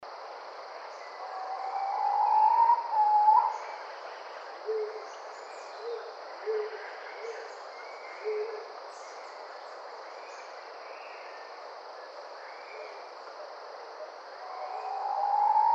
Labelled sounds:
Philippine Pitta (Erythropitta erythrogaster)
- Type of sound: song
- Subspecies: erythrogaster
- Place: Nug-As Forest, Alcoy, Cebu, Central Visayas, Philippines
- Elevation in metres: 750
- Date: 2020-03-03 08:25